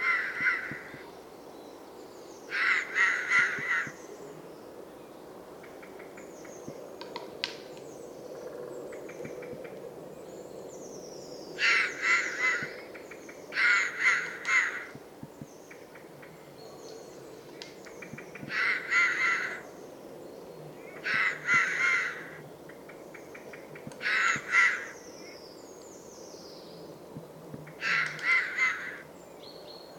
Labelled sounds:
Eurasian Jay (Garrulus glandarius)
- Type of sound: call